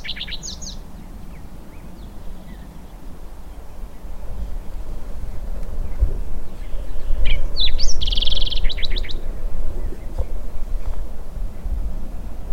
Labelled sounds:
Green-tailed Towhee (Pipilo chlorurus)
- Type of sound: song